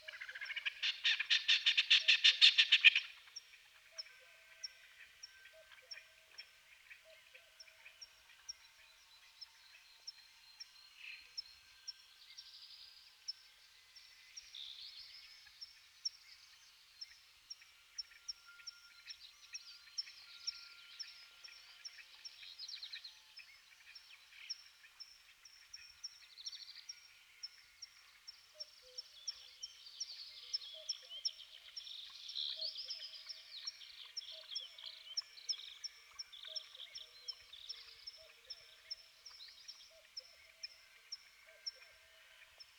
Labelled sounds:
Rock Partridge (Alectoris graeca)
- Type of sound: song